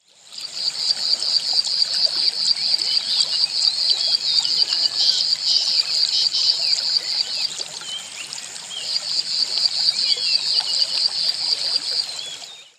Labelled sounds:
Plain Prinia (Prinia inornata)
- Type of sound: song
- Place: Chitwan National Park, Narayani, Central Region, Nepal
- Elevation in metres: 190
- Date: 2012-04-12 07:30